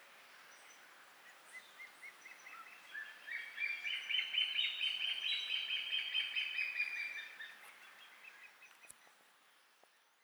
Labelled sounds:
African Pied Hornbill (Lophoceros fasciatus)
- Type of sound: call